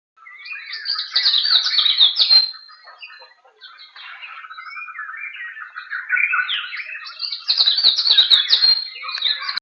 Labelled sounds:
Green Crombec (Sylvietta virens)
- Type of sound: call
- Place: Kanyanchu, Kibale Forest, Uganda
- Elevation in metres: 1226
- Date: 2010-08-09 11:56